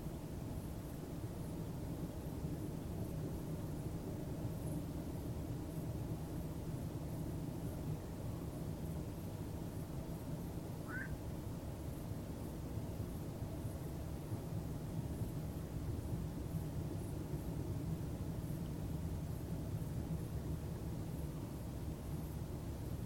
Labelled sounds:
Black-crowned Night Heron (Nycticorax nycticorax)
- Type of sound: nocturnal flight call